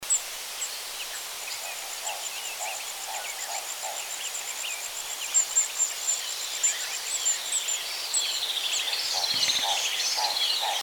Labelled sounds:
Kandt's Waxbill (Estrilda kandti)
- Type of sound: call
- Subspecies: keniensis
- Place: Kirinyaga County, Kenya
- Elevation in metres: 2100
- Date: 2018-11-13 16:40